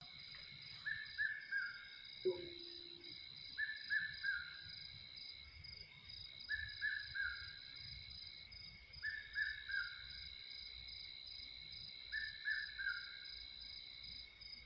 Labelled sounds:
Red-chested Cuckoo (Cuculus solitarius)
- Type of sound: song
- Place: Mandegee farm, oloitoktok, Kenya
- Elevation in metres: 1500
- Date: 2022-01-22 20:52